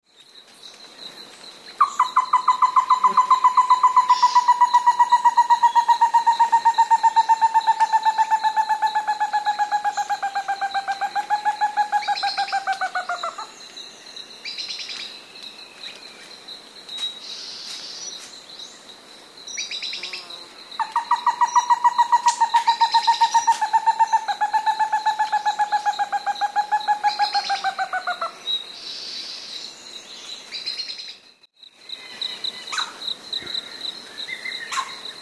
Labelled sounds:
Stresemann's Bristlefront (Merulaxis stresemanni)
- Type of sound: call, song
- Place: Balbina forest, Bandeira, MG, Brazil
- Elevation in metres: 850
- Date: 2013-01-09 08:00